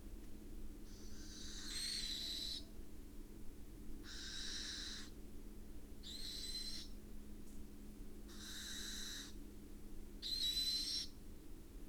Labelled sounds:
Little Owl (Athene noctua)
- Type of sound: call